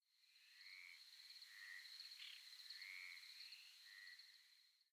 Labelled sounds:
Baillon's Crake (Zapornia pusilla)
- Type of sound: nocturnal flight call
- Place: Cassen, Landes, Nouvelle-Aquitaine, France
- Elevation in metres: 50
- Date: 2021-05-20 00:00